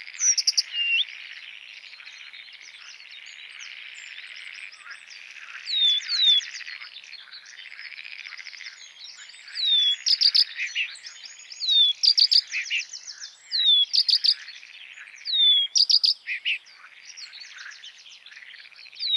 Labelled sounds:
Blyth's Reed Warbler (Acrocephalus dumetorum)